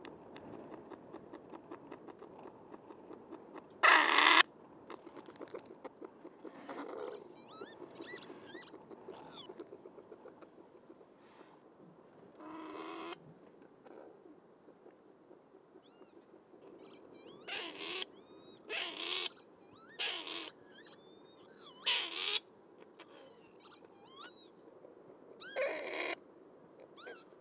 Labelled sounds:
Grey Partridge (Perdix perdix)
- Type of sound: song